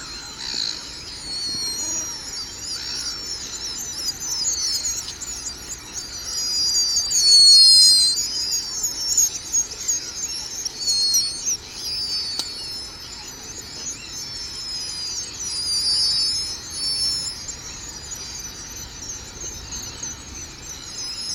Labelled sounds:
Black Guillemot (Cepphus grylle)